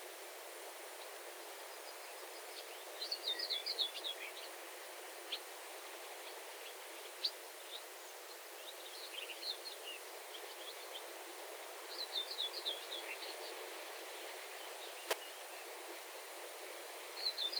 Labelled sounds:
Common Whitethroat (Curruca communis)